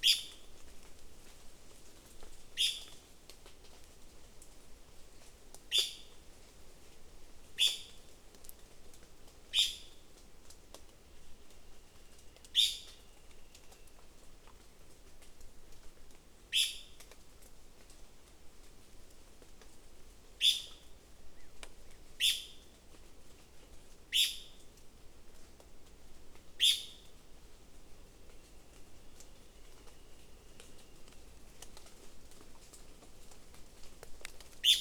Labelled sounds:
Pale-browed Treehunter (Cichlocolaptes leucophrus)
- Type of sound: song